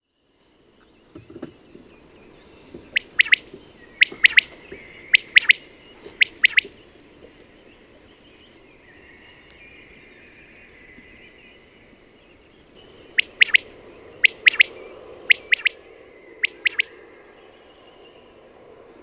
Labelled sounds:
Common Quail (Coturnix coturnix)
- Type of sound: song
- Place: Norsta, Rogsta, Hudiksvall County, Gävleborgs län, Sweden
- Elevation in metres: 10
- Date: 2021-06-27 00:15